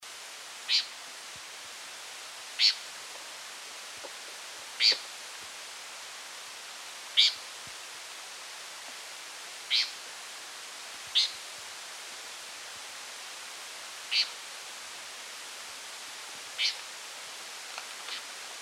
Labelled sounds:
Pale-browed Treehunter (Cichlocolaptes leucophrus)
- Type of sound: call
- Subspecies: holti
- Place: Campos do Jordão, SP, Brazil
- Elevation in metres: 1285
- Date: 1999-05-01 10:50